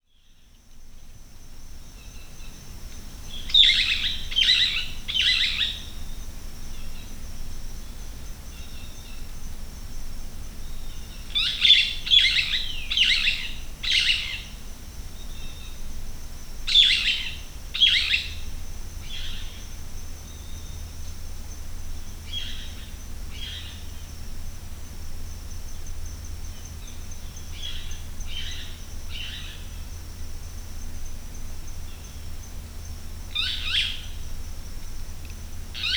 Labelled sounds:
Boat-billed Flycatcher (Megarynchus pitangua)
- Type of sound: call, song
- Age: adult
- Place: Brasilia, Federal District, Brazil
- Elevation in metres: 950
- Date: 2023-11-19 07:50